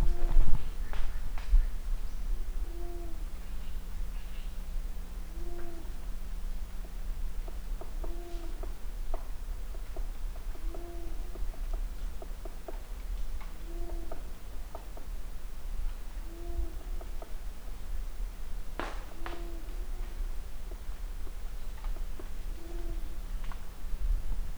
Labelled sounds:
Grey-headed Dove (Leptotila plumbeiceps)
- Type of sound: song
- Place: Chan Chich lodge, Belize
- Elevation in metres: 140
- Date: 2019-03-07 11:40